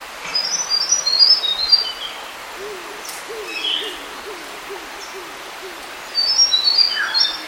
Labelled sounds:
Arafura Fantail (Rhipidura dryas)
- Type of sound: song
- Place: Wetar Island, Indonesia
- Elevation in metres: 190
- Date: 2014-10-11 10:30